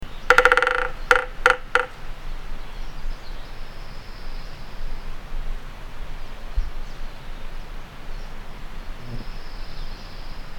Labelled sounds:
Williamson's Sapsucker (Sphyrapicus thyroideus)
- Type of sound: drumming
- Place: Larimer County, Colorado, United States
- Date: 2007-07-01 06:45
- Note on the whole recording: drums from male in response to calls from a neighboring bird